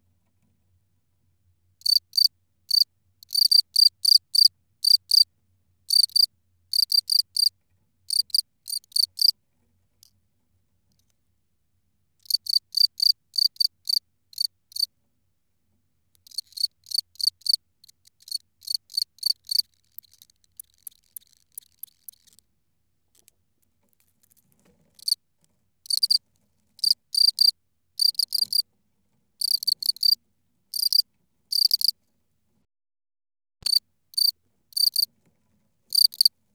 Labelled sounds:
Field Cricket (Gryllus campestris)
- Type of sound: courtship song